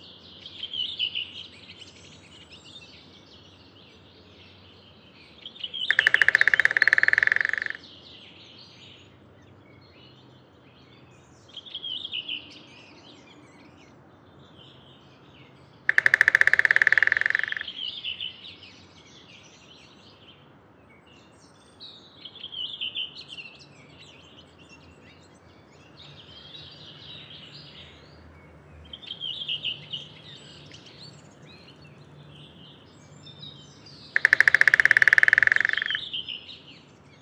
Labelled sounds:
White-backed Woodpecker (Dendrocopos leucotos)
- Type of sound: drumming